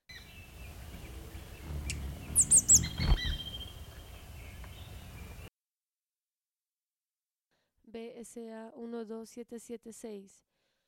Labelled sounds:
Tyrian Metaltail (Metallura tyrianthina)
- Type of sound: song
- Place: Colombia PNN Sierra Nevada de Santa Marta, Santa Marta, Magdalena, Colombia
- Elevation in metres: 2600
- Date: 2003-05-18